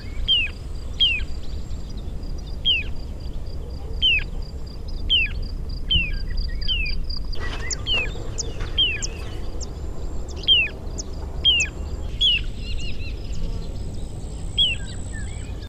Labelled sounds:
Little Ringed Plover (Charadrius dubius)
- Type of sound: flight call